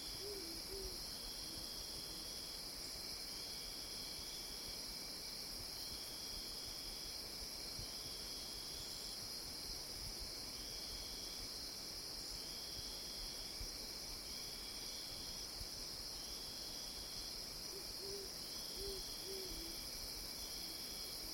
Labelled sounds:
Great Horned Owl (Bubo virginianus)
- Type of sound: song